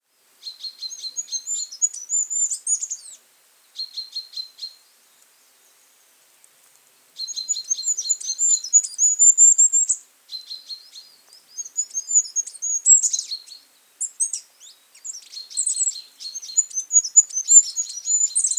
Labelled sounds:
Goldcrest (Regulus regulus)
- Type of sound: call, song
- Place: Verrayes, Aosta Valley, Aosta, Italy
- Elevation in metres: 1700
- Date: 2021-02-27 10:00